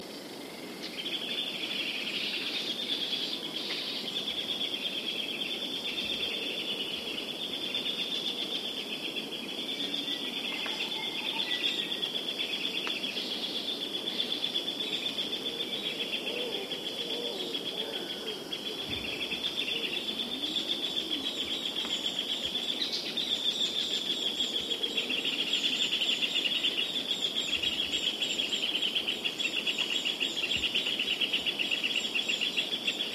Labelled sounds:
Spot-breasted Heleia (Heleia muelleri)
- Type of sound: rattle, squabbling
- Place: Namulutu River, Lore, Lautem, East Timor
- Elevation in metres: 5
- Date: 2005-06-03 09:15
- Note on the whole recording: At least 2 birds rattling together for several min